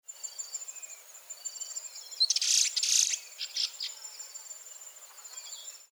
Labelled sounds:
Little Weaver (Ploceus luteolus)
- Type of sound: call
- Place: Ishasha, Queen Elizabeth National Park, Uganda
- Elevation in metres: 1000
- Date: 2015-03-02 15:11